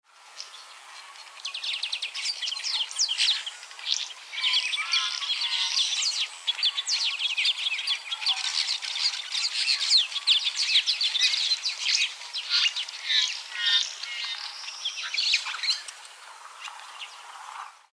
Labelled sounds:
Lesser Striped Swallow (Cecropis abyssinica)
- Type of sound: call, song
- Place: Lake Mburo National Park, Kiruhura, Western Region, Uganda
- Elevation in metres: 1300
- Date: 2015-02-23 07:27
- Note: Two or three individuals among a large flock. Habitat: accacia savanna